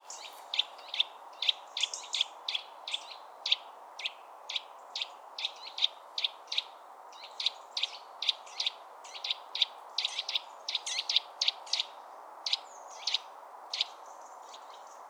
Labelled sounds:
Eurasian Nuthatch (Sitta europaea)
- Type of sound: call
- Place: Stora Tuvan, Umeå, Västerbottens län, Sweden
- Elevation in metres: 0
- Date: 2018-09-05 07:00